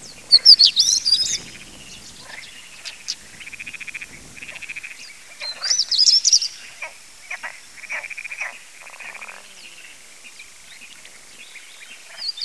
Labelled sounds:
European Stonechat (Saxicola rubicola)